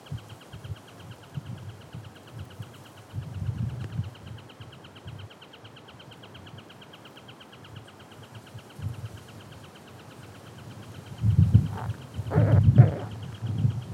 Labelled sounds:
Diademed Tapaculo (Scytalopus schulenbergi)
- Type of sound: song